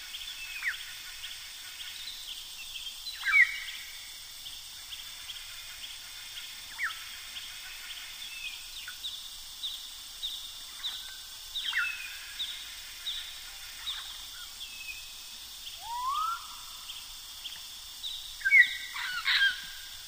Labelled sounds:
Grey Parrot (Psittacus erithacus)
- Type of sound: call
- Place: Bobiri Butterfly Reserve, Ghana
- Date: 2022-03-12 18:00